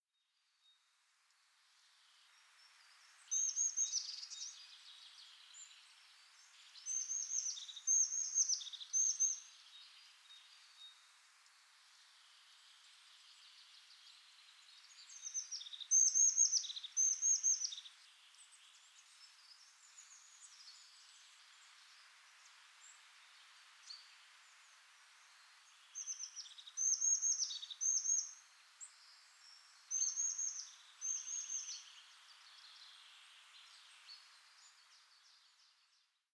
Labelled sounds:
European Crested Tit (Lophophanes cristatus)
- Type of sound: call
- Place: Rozendaal, Rozendaal, Gelderland, Netherlands
- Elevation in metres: 90
- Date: 2017-03-05 10:20